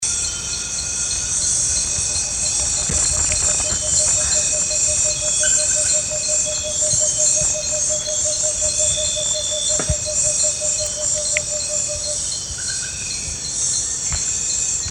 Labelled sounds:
Tawny-bellied Screech Owl (Megascops watsonii)
- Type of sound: song
- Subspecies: watsonii
- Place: Orellana: 'Maxus' road km 37 (27 km SSE Pompeya), Ecuador
- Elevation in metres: 250
- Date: 1994-11-05 17:55